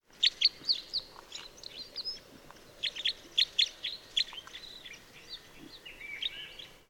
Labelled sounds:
Red Crossbill (Loxia curvirostra)
- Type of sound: flight call, song
- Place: Kåddis, Umeå, Västerbottens län, Sweden
- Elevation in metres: 60
- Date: 2018-04-28 10:00